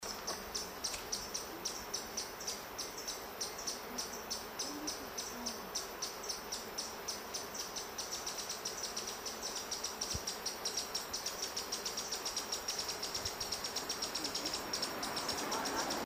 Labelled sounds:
Violet-capped Woodnymph (Thalurania glaucopis)
- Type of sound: song
- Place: Brazil Tijuca National Park - RJ, Brazil
- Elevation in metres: 600
- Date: 2009-05-03 10:50